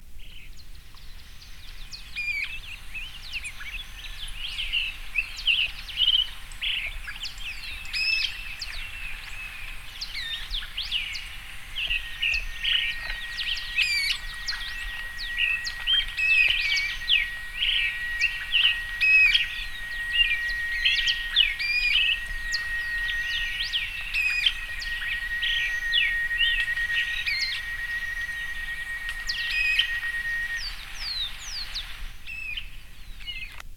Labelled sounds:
Narrow-billed Woodcreeper (Lepidocolaptes angustirostris)
- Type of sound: call
- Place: Comarapa, Santa Cruz, Bolivia
- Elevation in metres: 1700
- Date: 1994-12-24 06:00
- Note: ID certainty 100%. (Archiv. tape 26 side A track 29 seq. B)